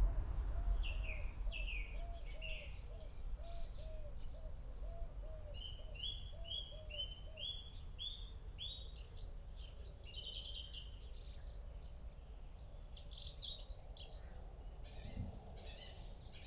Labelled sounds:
Dunnock (Prunella modularis)